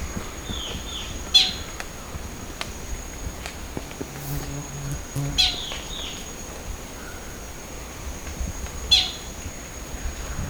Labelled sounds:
Kinglet Manakin (Machaeropterus regulus)
- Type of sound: song
- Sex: male
- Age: adult
- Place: Uruçuca, Uruçuca, Bahia, Brazil
- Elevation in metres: 150
- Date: 2022-09-22 06:00